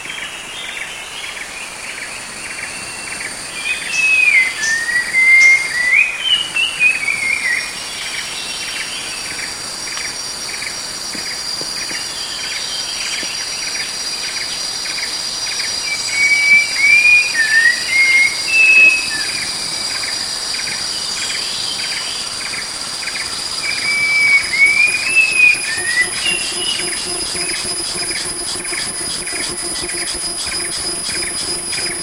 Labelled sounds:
Sooty-capped Babbler (Malacopteron affine)
- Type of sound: song